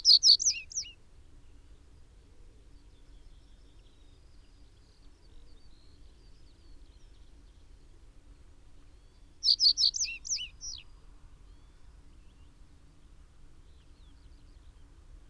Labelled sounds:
Common Reed Bunting (Emberiza schoeniclus)
- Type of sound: song